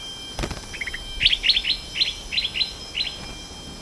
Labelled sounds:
Cream-vented Bulbul (Pycnonotus simplex)
- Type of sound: flight call
- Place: Andulau Forest Reserve, Belait, Brunei
- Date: 2021-05-17 14:11
- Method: field recording, in the hand
- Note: Flight call as it was released from hand. Acknowledgements: I took this sound recording during a fieldwork as a member of the Avian Evolution Lab from the National University of Singapore. Also thanks to Laura and Ulmar for coordinating the fieldwork